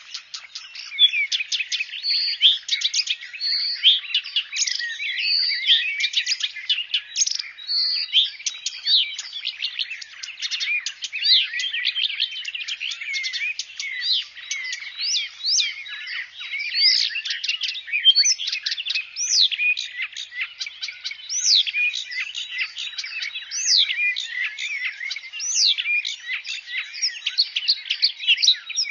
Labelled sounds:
Blyth's Reed Warbler (Acrocephalus dumetorum)